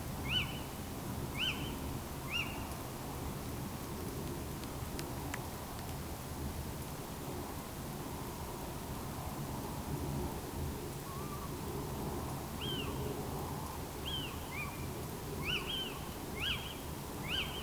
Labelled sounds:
Little Owl (Athene noctua)